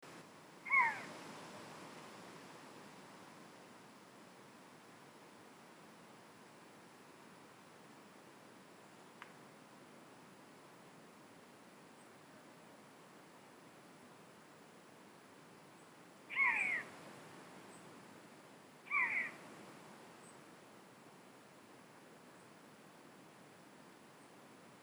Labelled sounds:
Common Buzzard (Buteo buteo)
- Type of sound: call
- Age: juvenile
- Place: Augsburg, Siebentischwald, east of past Behringer Hof, Germany
- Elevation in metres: 500
- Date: 2017-07-23 18:30
- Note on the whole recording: "not sure analyzeable!" -- in mixed forest with low trees and bushes -- sound was trapped (all birds seen:NO!!) ...habi:'TANNE1-GePu1-REWE' ----- i tryed to record sound of moult-time in the wood ...i fastened for that 4 days my recorder at a low young tree. when i was at this place at 22.07.17 morning... nearly the only birds i heard, were juv. Phylloscopus collybita with their adults - and there was strong calm of birds in the forest. -- ....but when my recorder was alone in this habitat we hear quiet a lot of birds --and when in this seldom entered place... were people these days... the birds stopped singing and calling immediately for 1 hour and longer! ....>>> generally noted to moult: "The birds stop singing. Most birds already did, or sing infrequent. ---- Mating, nesting, breeding, feeding, caring. Exhausted. --- Renew worn plumage. --- Moult, fattening up for migration or the coming winter. ----- No need, no energy, no time to sing. Apart from silence, the only new sounds this time of year are those of juveniles and of some birds already returning from up north"